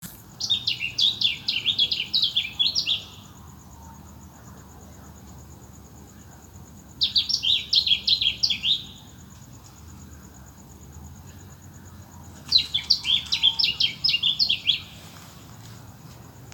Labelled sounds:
Lemon-bellied Flyrobin (Microeca flavigaster)
- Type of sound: dawn song
- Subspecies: flavigaster
- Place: Muirhead, City of Darwin, Northern Territory, Australia
- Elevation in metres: 20
- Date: 2023-09-19 05:53